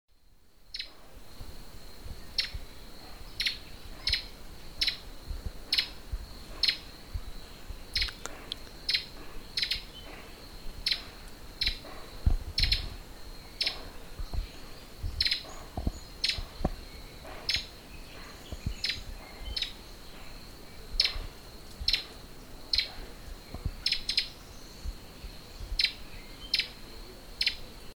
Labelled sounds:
Evergreen Forest Warbler (Bradypterus lopezi)
- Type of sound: call
- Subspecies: camerunensis
- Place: Woteva Forest, Cameroon
- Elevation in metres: 1500
- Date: 2018-02-10 08:00
- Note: Calling from thick vegetation at the edge of the treeline. This recording was used to playback to the individual and confirm its identity